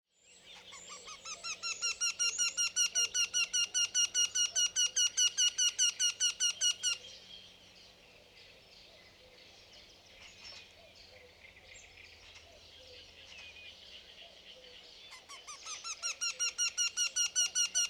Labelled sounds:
Eurasian Wryneck (Jynx torquilla)
- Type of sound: song
- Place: Svalovychi, Lyubeshivs'kyi district, Volyn Oblast, Ukraine
- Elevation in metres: 140
- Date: 2023-05-17 08:25